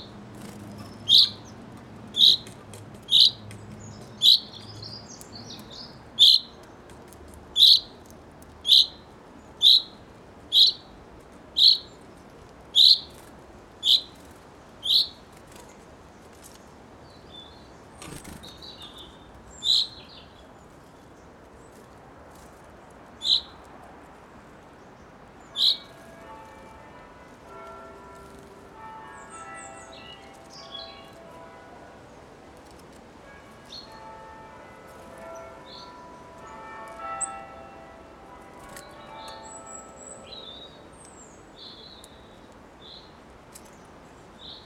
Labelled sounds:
Common Chaffinch (Fringilla coelebs)
- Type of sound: song